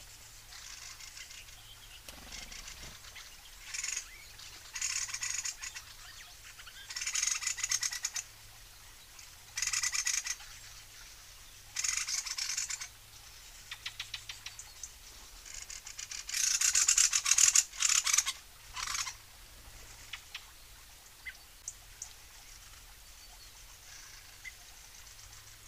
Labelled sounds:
Mistle Thrush (Turdus viscivorus)